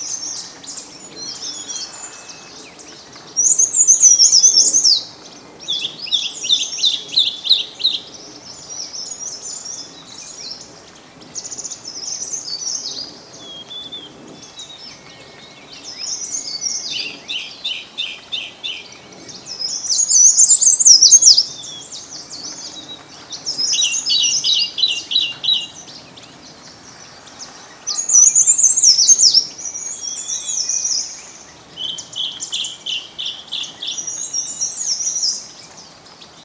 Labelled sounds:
Zappey's Flycatcher (Cyanoptila cumatilis)
- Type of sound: song